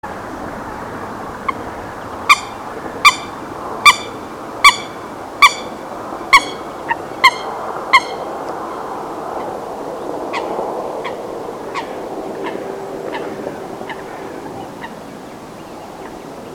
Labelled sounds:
Eurasian Coot (Fulica atra)
- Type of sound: call
- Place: Kozlovskiy rayon, Chuvashia, Russian Federation
- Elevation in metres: 50
- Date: 2015-07-19 04:00